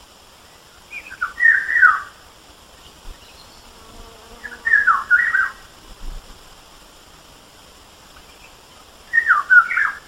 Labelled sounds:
Eurasian Golden Oriole (Oriolus oriolus)
- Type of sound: song